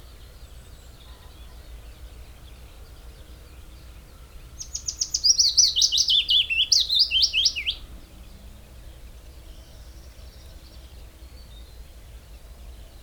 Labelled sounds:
Willow Warbler (Phylloscopus trochilus)
- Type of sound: song